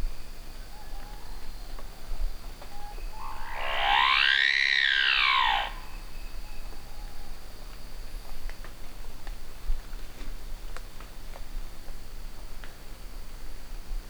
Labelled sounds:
Wattled Guan (Aburria aburri)
- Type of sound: song